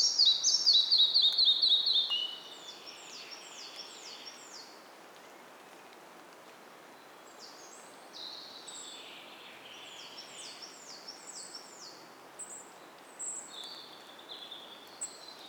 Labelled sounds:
Red-breasted Flycatcher (Ficedula parva)
- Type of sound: song